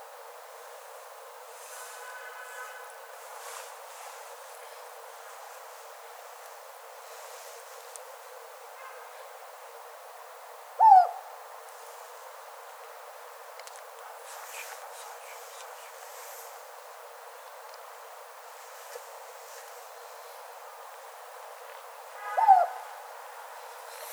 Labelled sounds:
Collared Scops Owl (Otus lettia)
- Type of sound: song